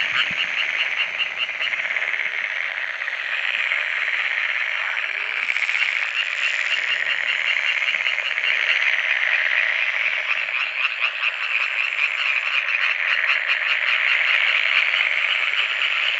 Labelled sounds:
Pool Frog (Pelophylax lessonae)
- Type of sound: advertisement call